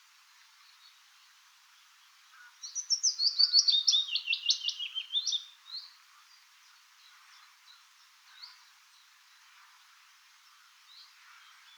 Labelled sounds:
Willow Warbler (Phylloscopus trochilus)
- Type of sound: song
- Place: Westbroek, De Bilt, Utrecht, Netherlands
- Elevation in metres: 0
- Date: 2018-04-11 14:43